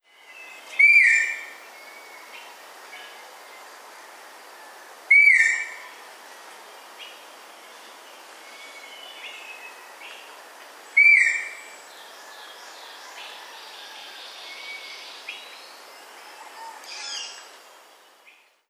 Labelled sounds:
Spotted Wood Kingfisher (Actenoides lindsayi)
- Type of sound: subsong
- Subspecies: moseleyi
- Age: adult
- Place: Mambukal, Murcia, Negros Occidental, Western Visayas, Philippines
- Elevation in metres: 400
- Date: 2012-03-15 08:00